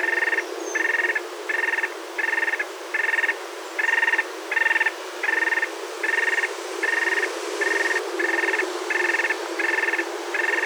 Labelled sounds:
Tatama Tapaculo (Scytalopus alvarezlopezi)
- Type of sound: song